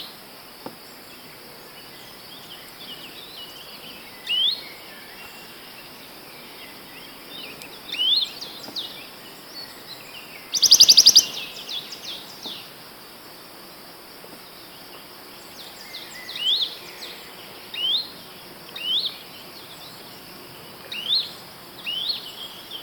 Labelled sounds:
Western Bonelli's Warbler (Phylloscopus bonelli)